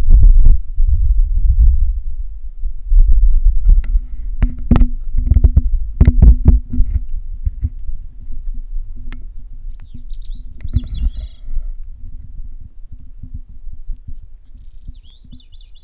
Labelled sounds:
Grey-cheeked Thrush (Catharus minimus)